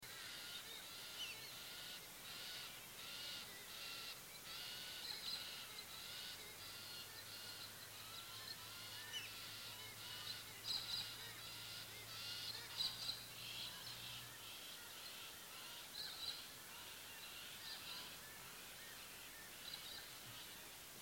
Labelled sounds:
Galah (Eolophus roseicapilla)
- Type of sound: begging call, call
- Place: Artemis Station, Queensland, Australia
- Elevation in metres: 110
- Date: 2022-09-18 17:45
- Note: A flock of more than a dozen birds calling from trees near the road. At least one was a begging juvenile